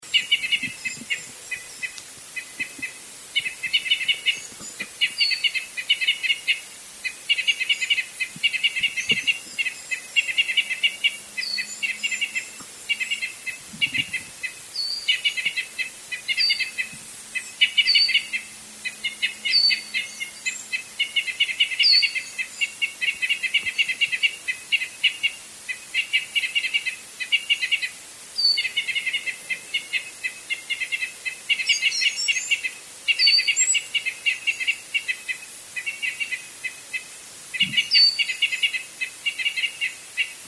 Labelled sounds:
Red Crossbill (Loxia curvirostra)
- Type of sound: call
- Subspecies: curvirostra
- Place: Harwood Forest, Northumberland, United Kingdom
- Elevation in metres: 276
- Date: 2011-01-27 09:30
- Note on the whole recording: pair in courtship?